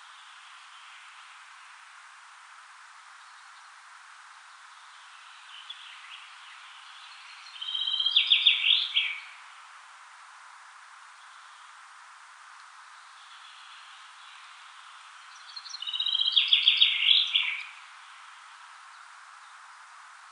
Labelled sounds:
Common Chaffinch (Fringilla coelebs)
- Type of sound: song